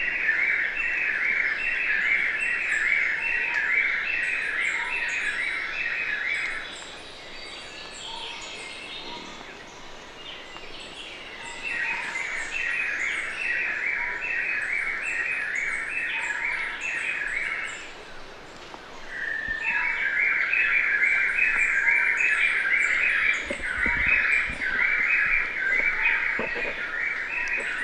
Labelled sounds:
Singing Quail (Dactylortyx thoracicus)
- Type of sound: song